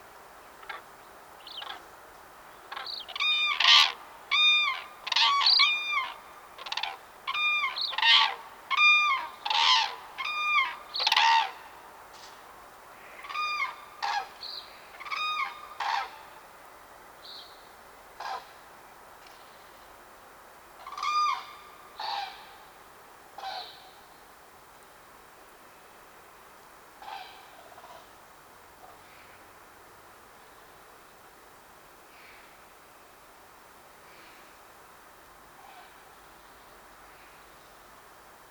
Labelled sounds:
Common Crane (Grus grus)